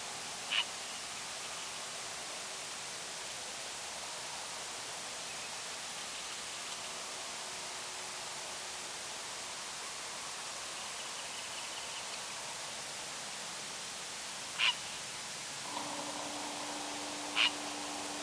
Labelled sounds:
Purple Heron (Ardea purpurea)